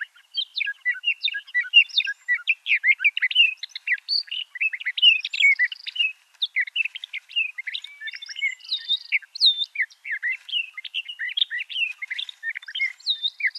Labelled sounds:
Sage Thrasher (Oreoscoptes montanus)
- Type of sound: song